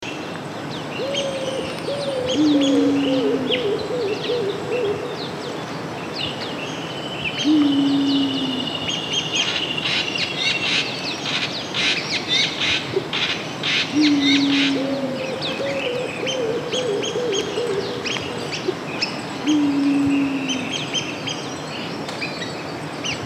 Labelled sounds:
Pink-headed Imperial Pigeon (Ducula rosacea)
- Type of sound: call, song
- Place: Wetar, near Naumatong Village, Maluku, Indonesia
- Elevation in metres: 15
- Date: 2013-10-21 17:09
- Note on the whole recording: Pink-headed Imperial Pigeon was abundant on Wetar. This is a mixture of calls made by one bird, and songs from a slightly more distant bird (3 times)